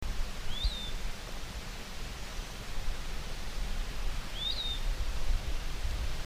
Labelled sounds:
Piratic Flycatcher (Legatus leucophaius)
- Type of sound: call
- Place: Brazil Espraiado, Canelinha, Santa Catarina, Brazil
- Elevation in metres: 210
- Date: 2009-12-09 14:00